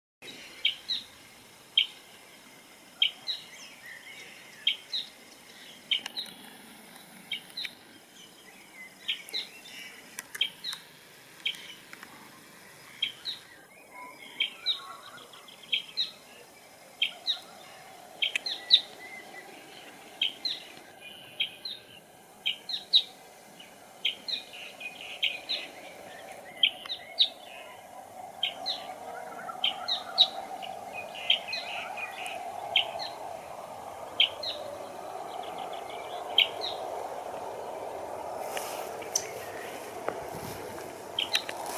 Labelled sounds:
New Zealand Fernbird (Poodytes punctatus)
- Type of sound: call, song
- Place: Kawakawa, Far North District, Northland, New Zealand
- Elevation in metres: 0
- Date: 2022-10-25 07:00
- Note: Lots of Fernbirds vocalizing here in the hour around sunrise in rows of mangroves lining side of road passing through rush-saltmarsh. Mild noise filter